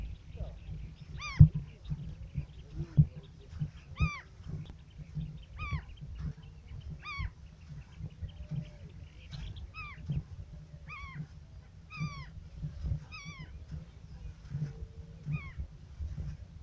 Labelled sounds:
Large-billed Tern (Phaetusa simplex)
- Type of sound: song
- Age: adult
- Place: Paysandú, Paysandú Department, Uruguay
- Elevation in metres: 0
- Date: 2019-12-28 18:30